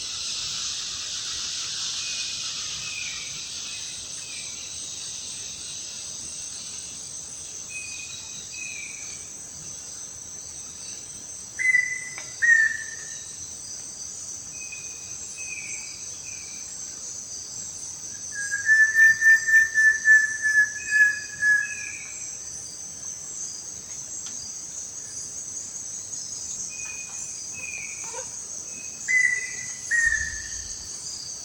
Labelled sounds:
Black-faced Antthrush (Formicarius analis)
- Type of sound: song